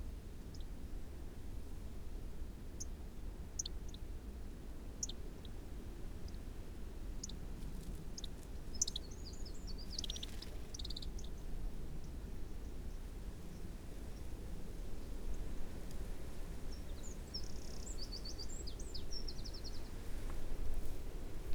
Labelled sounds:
Yellowhammer (Emberiza citrinella)
- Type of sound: call